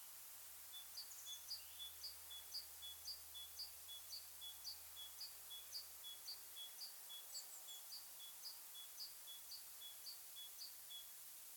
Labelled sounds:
Great Tit (Parus major)
- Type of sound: song
- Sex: male
- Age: adult
- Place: Charchilla, Jura, Bourgogne-Franche-Comté, France
- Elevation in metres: 550
- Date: 2021-02-23 09:30
- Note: Audiomoth 1.2